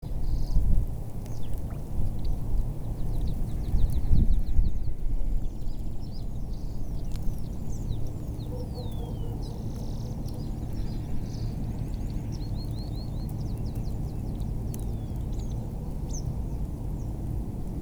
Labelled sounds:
Red-throated Pipit (Anthus cervinus)
- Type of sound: song
- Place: Noyabrsk, Gorod Noyabr'sk, Yamalo-Nenetskiy, Russian Federation
- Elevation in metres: 90
- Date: 2018-05-31 10:30